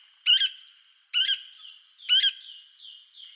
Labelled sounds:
Beautiful Woodpecker (Melanerpes pulcher)
- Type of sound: call
- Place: San Francisco, Antioquia (Reserva Río Claro), Colombia
- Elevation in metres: 320
- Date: 2017-01-01 15:30